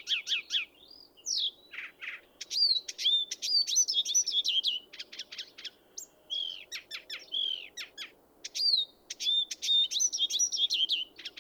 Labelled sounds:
Blyth's Reed Warbler (Acrocephalus dumetorum)
- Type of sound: song